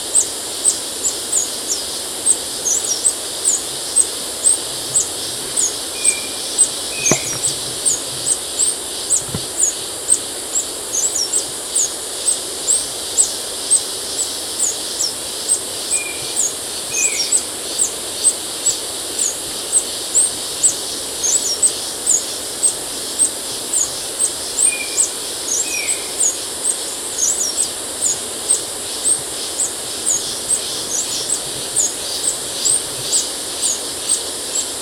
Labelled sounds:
Stripe-throated Hermit (Phaethornis striigularis)
- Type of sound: song